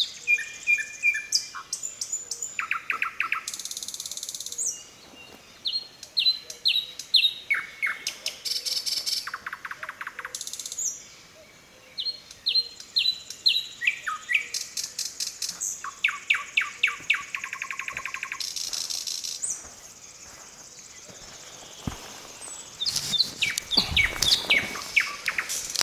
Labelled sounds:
Thrush Nightingale (Luscinia luscinia)
- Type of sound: song